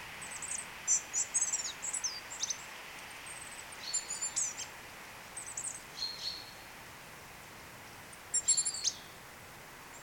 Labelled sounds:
Goldcrest (Regulus regulus)